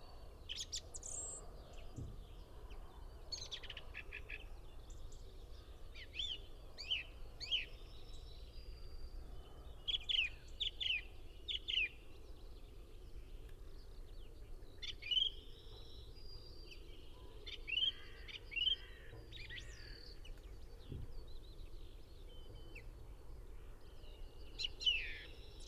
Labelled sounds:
Song Thrush (Turdus philomelos)
- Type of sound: song